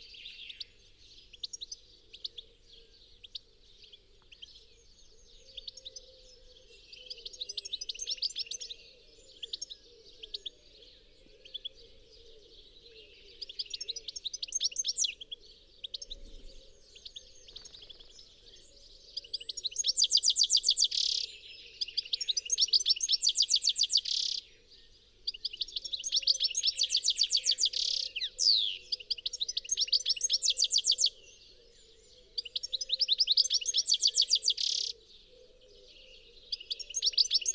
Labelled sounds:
European Goldfinch (Carduelis carduelis)
- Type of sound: song